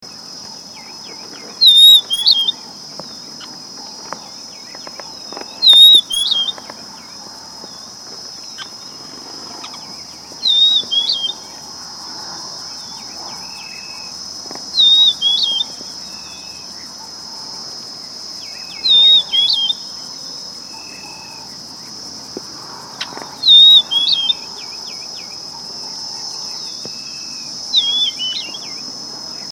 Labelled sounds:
Rufous-naped Lark (Mirafra africana)
- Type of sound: song
- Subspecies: transvaalensis
- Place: Benfontijn Gamereserve, Lejweleputswa, Free State, South Africa
- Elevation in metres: 1200
- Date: 2013-01-19